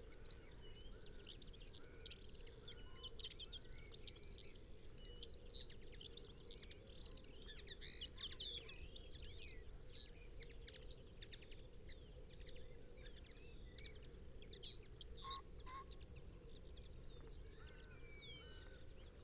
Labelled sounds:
Corn Bunting (Emberiza calandra)
- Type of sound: song